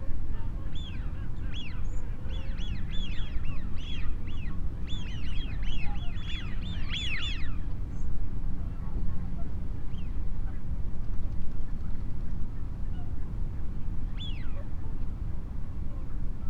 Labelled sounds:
Eurasian Wigeon (Mareca penelope)